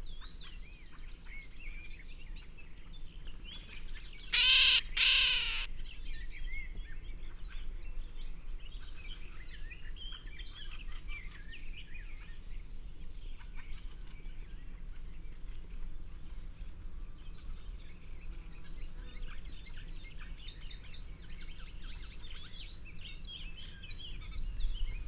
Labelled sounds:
Great Grey Shrike (Lanius excubitor)
- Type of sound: alarm call